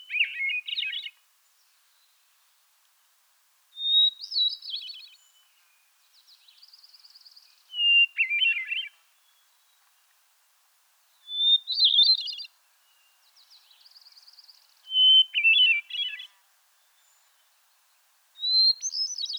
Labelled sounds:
Hermit Thrush (Catharus guttatus)
- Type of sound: song